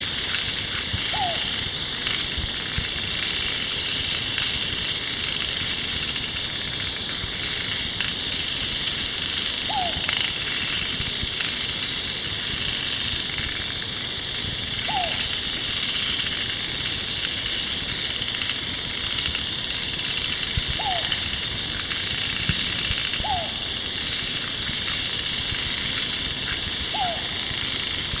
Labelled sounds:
Collared Scops Owl (Otus lettia)
- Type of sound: song
- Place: Headquarters Area, Khao Soi Dao Wildlife Sanctuary, Thailand
- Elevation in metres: 300
- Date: 1984-05-27 18:30